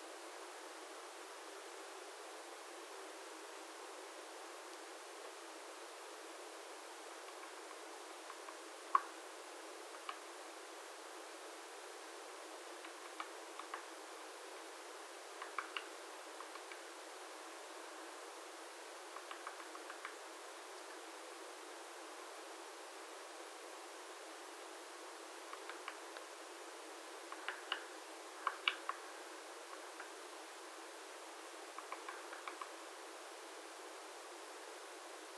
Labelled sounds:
Great Spotted Woodpecker (Dendrocopos major)